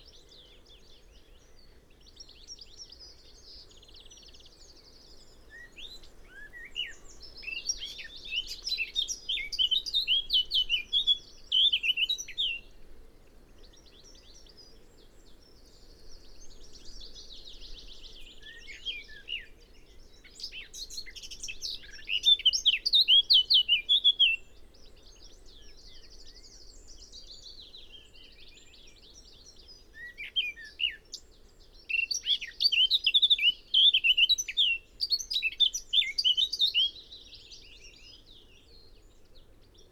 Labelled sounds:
Eurasian Blackcap (Sylvia atricapilla)
- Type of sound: song